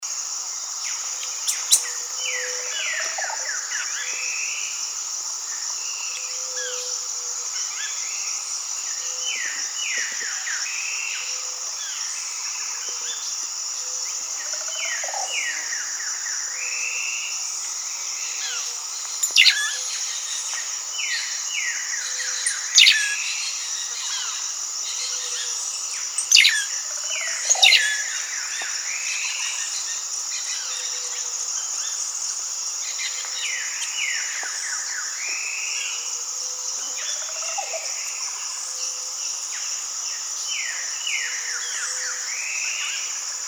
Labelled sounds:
Black-and-white Tanager (Conothraupis speculigera)
- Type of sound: call, song
- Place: Portillo, S of Iberia, Madre de Dios, Peru
- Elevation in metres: 300
- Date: 2011-11-19 08:10
- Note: Natural vocalizations from a male (unseen until when it flew at the end) in dense, flowering Guadua on flooded ground. In vicinity of a Sporophila flock